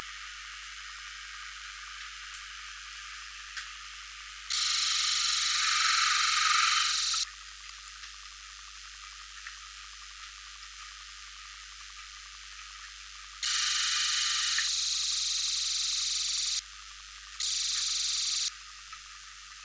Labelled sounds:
Ferdinand's Bush-cricket (Rhacocleis ferdinandi)
- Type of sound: calling song
- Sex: male
- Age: adult
- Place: Aitolia-Akarnania (Central Greece), near Plakoti (21° 9' E, 39° 0' N), coll. K.-G. Heller, M. Heller, M. Volleth, location: loc_HEL03021, Greece
- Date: 2003-08-17 00:00
- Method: studio recording
- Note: original filename: PTFE0304.wav, 1 kHz Hochpass